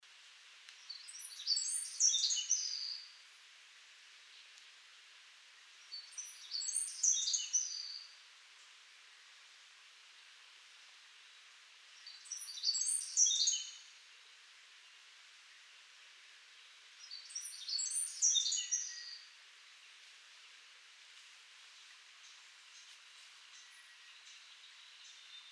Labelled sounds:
Rufous-browed Wren (Troglodytes rufociliatus)
- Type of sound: song
- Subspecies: rehni
- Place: Campamento El Triunfo, Chiapas, Mexico
- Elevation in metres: 1900
- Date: 2015-03-24 12:09